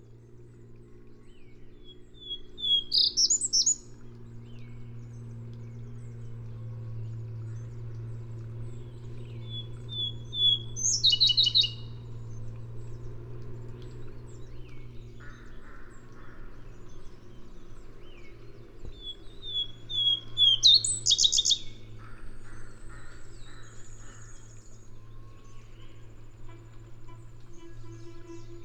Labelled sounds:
Indian Blue Robin (Larvivora brunnea)
- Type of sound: song